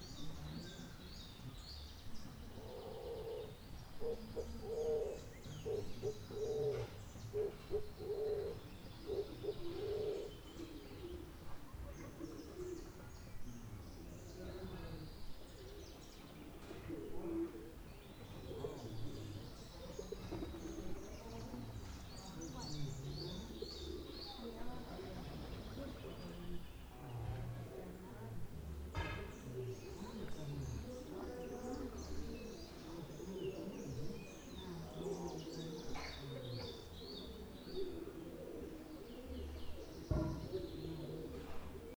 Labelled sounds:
Black-hooded Sierra Finch (Phrygilus atriceps)
- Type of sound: song